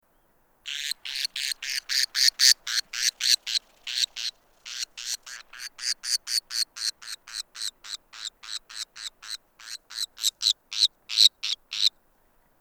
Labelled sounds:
White-bellied Cinclodes (Cinclodes palliatus)
- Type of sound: duet, song
- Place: Milloc Bog, Junin, Peru
- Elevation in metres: 4750
- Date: 2011-03-16 08:30
- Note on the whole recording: from a pair of birds in a display, during which both birds would lift their wings into a fan shape and then run along the ground and occasionally face off, lifting and lowering their wings slowly. For most of the cut the birds don't overlap their calls, except for a short bout around 30.5s when one bird gives a different vocalization